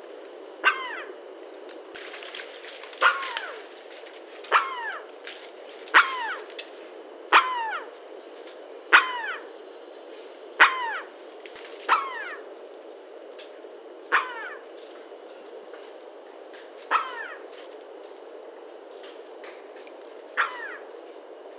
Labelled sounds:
Bare-faced Curassow (Crax fasciolata)
- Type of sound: call